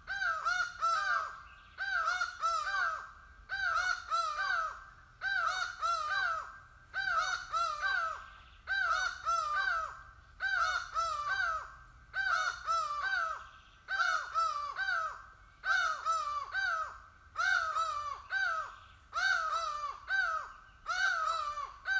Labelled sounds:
Laughing Falcon (Herpetotheres cachinnans)
- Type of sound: duet